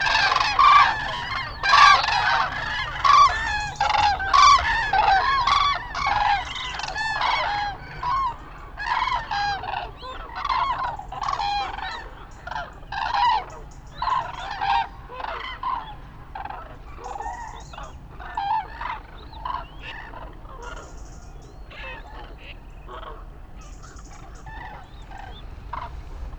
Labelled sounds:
Common Crane (Grus grus)
- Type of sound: flight call